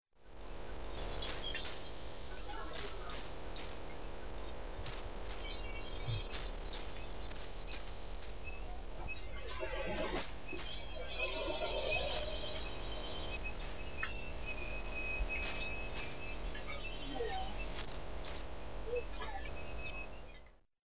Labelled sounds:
Blue-backed Tanager (Cyanicterus cyanicterus)
- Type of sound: song
- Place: Pres. Figueredo, north of Manaus, AM, Brazil
- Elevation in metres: 135
- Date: 2001-09-20 7:50